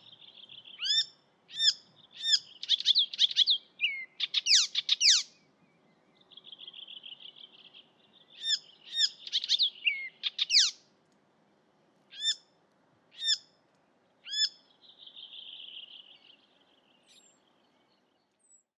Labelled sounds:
Blyth's Reed Warbler (Acrocephalus dumetorum)
- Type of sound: song